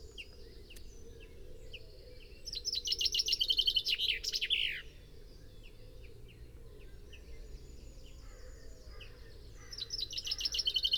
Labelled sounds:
Common Chaffinch (Fringilla coelebs)
- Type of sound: song
- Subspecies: coelebs
- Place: Ryedale District, (near Helperthorpe), North Yorkshire, England, United Kingdom
- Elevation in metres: 80
- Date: 2019-03-26 05:35